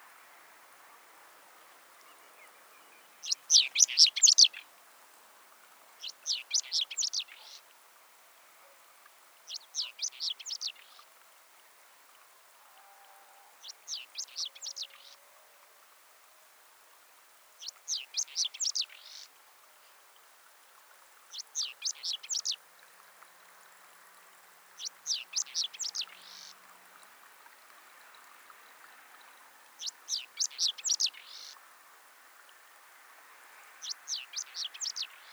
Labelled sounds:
Correndera Pipit (Anthus correndera)
- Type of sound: song